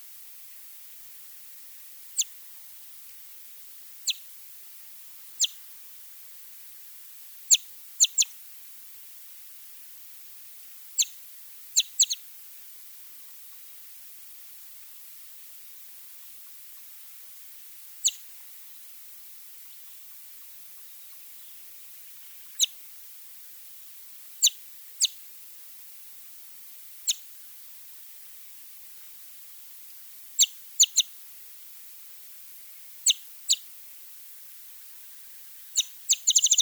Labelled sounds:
Rufous-winged Sparrow (Peucaea carpalis)